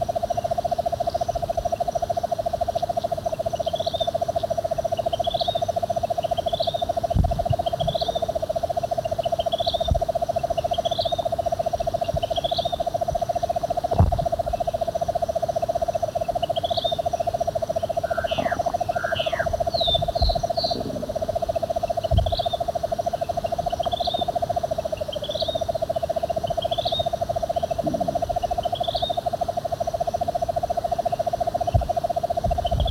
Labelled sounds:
Lesser Nighthawk (Chordeiles acutipennis)
- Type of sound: song